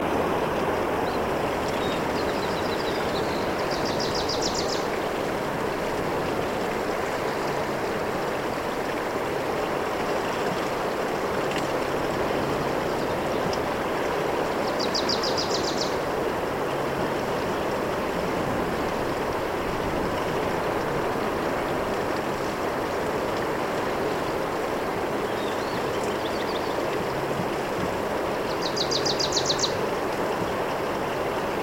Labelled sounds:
Wilson's Warbler (Cardellina pusilla)
- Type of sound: song
- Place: Lily Spring, San Gabriel Mountains, Los Angeles County, California, United States
- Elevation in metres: 2300
- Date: 2016-06-11 14:06